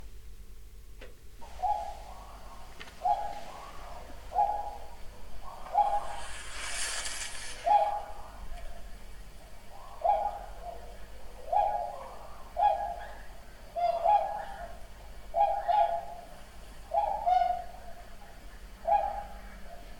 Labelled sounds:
Tundra Swan (Cygnus columbianus)
- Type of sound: call
- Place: WWT Slimbridge, Gloucestershire, England, United Kingdom
- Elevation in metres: 10
- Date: 2021-12-29 11:30
- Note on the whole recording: WWT Slimbridge is a wetland wildlife reserve near Slimbridge in Gloucestershire, England. In the winter large numbers of ducks, geese and Tundra swans congregate in an area of water known as the Rushy Pen. The swans in particular are fantastic to watch as the individual families compete for space on the water and jostle for postion ahead of the daily wild bird feeds.This opportunist recording was made on my iPhone from the enclosed Peng Observatory overlooking the Rushy Pen and later converted to MP3 without any modification. The calls emanated from the male of a family party of four swans (a male, female and two juveniles) as they swam to a quieter part of the water